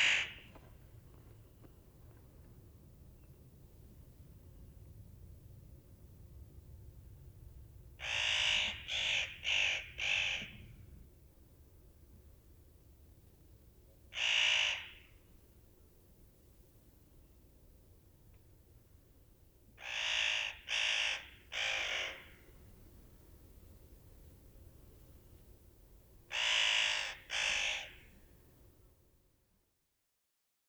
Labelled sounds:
Spotted Nutcracker (Nucifraga caryocatactes)
- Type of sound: call